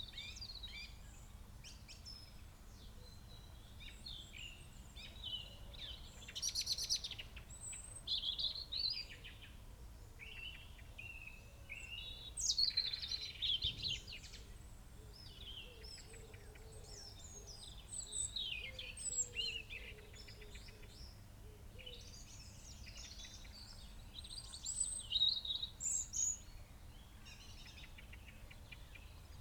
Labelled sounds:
European Robin (Erithacus rubecula)
- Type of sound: song